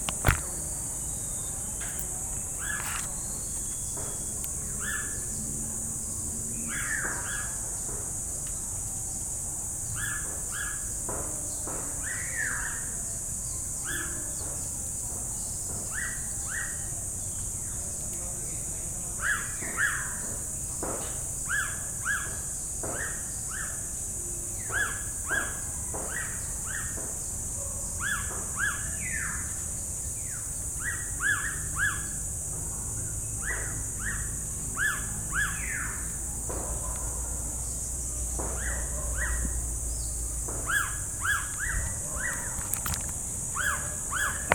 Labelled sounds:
Hooded Pitta (Pitta sordida)
- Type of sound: call
- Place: La Mesa Eco Park Manila, Philippines
- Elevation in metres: 30
- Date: 2017-04-08 07:30